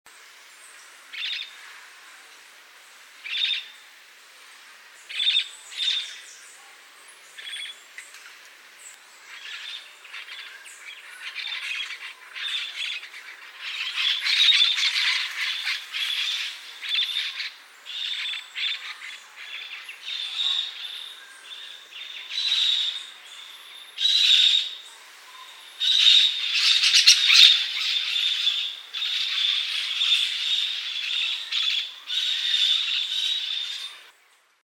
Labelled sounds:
Brown-backed Parrotlet (Touit melanonotus)
- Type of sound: call
- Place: Ubatuba, SP. Praia Vermelha do Sul, Brazil
- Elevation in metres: 0
- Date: 2009-02-24 10:30
- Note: flock of about 40 birds, perched in canopy and in flight